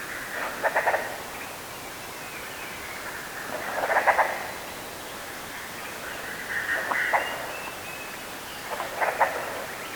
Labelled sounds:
Livingstone's Turaco (Tauraco livingstonii)
- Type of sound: call
- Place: Suni camp, Chita Forest, southern Udzungwa Scarp, Tanzania
- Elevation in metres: 1502
- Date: 2019-07-22 07:17